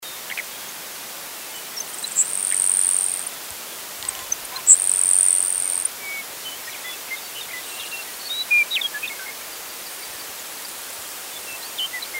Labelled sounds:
Grasshopper Sparrow (Ammodramus savannarum)
- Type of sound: song
- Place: Lesser Prairie Chicken Lek, Elkhart, Kansas, United States
- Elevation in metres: 1050
- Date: 2010-04-22